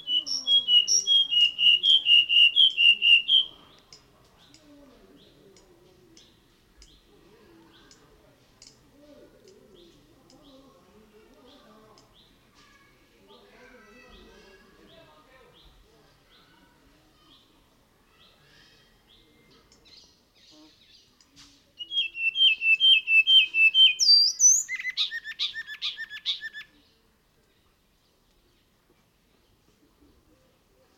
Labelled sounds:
Chinese Blue Flycatcher (Cyornis glaucicomans)
- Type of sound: song